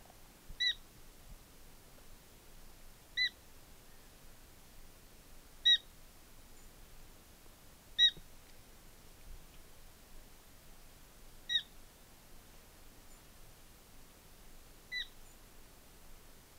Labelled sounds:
Mouse-colored Tapaculo (Scytalopus speluncae)
- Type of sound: call